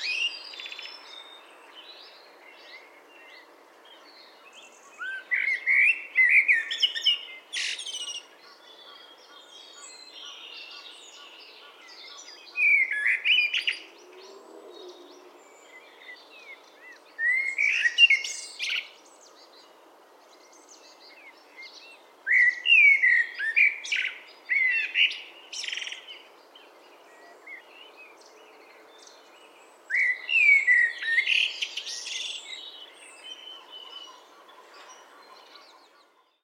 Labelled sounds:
Common Blackbird (Turdus merula)
- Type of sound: song